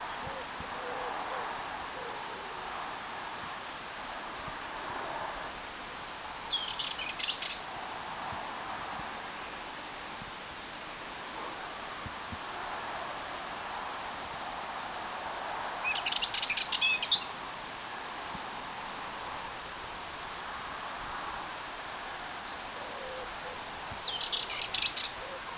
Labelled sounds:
Sardinian Warbler (Curruca melanocephala)
- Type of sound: song
- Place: Conceição de Tavira, Tavira, Faro, Portugal
- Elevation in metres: 90
- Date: 2019-03-07 11:42